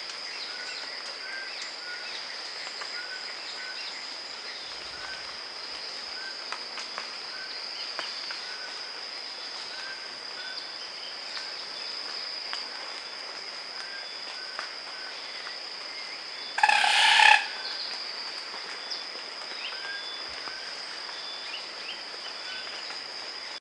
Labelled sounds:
African Broadbill (Smithornis capensis)
- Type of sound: song